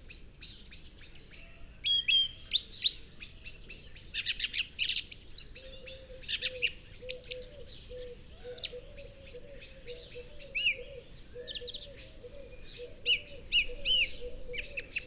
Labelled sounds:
Song Thrush (Turdus philomelos)
- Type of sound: song